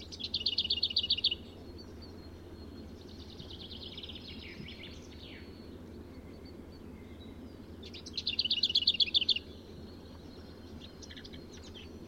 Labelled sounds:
Lesser Whitethroat (Curruca curruca)
- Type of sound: song